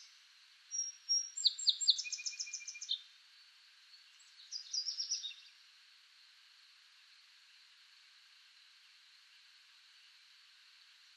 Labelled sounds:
Song Sparrow (Melospiza melodia)
- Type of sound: song